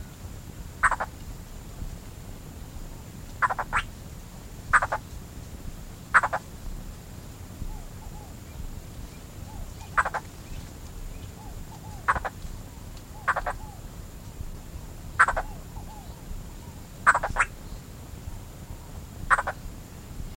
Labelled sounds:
Bicolored Wren (Campylorhynchus griseus)
- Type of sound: foraging notes